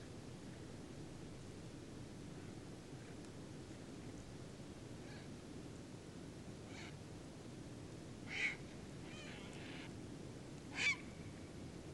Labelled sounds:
Grey Heron (Ardea cinerea)
- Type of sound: nocturnal flight call
- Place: Ballyvoge, Cork, County Cork, Ireland
- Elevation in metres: 50
- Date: 2022-04-22 02:00